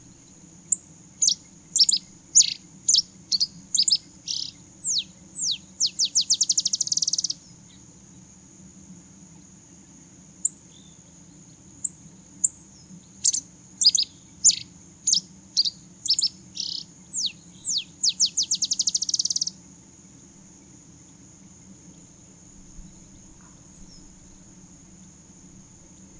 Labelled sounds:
Botteri's Sparrow (Peucaea botterii)
- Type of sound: song
- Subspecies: botterii
- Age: adult
- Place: Laguna de Miradores, Emiliano Zapata, Veracruz, Mexico
- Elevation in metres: 950
- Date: 2022-09-22 18:00